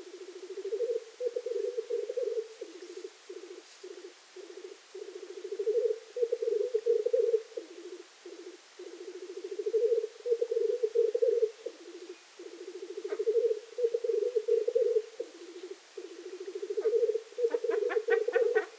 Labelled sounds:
Black Grouse (Lyrurus tetrix)